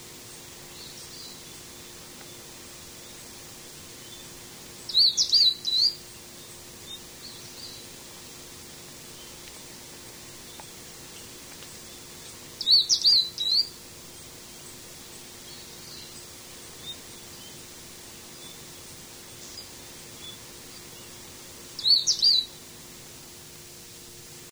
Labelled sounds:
Bolivian Brushfinch (Atlapetes rufinucha)
- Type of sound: song